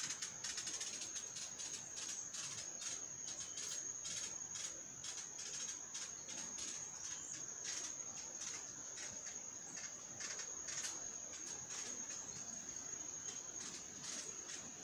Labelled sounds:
Bay Wren (Cantorchilus nigricapillus)
- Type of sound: call